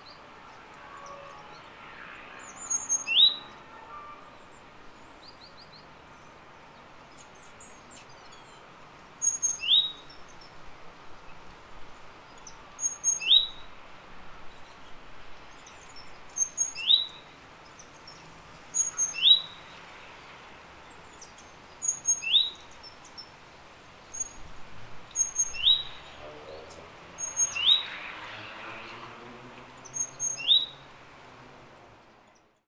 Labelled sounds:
Common Chiffchaff (Phylloscopus collybita)
- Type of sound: call